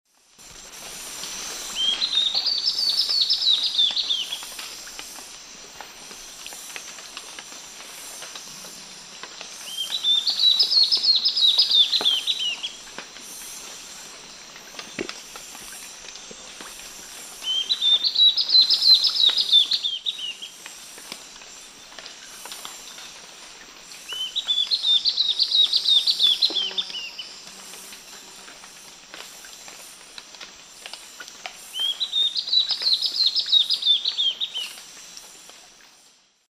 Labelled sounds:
Spot-backed Antbird (Hylophylax naevius)
- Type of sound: song
- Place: Sucumbíos: 'Sacha Lodge', n bank Río Napo, Ecuador
- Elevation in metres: 220